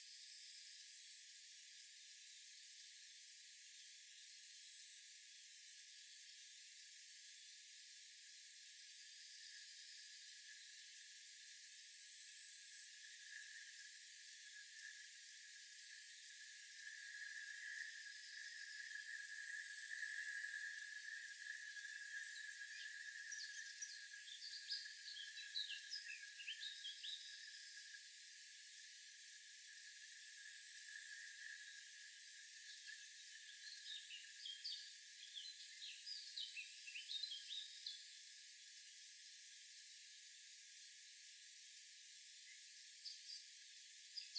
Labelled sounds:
Eurasian Blackcap (Sylvia atricapilla)
- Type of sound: song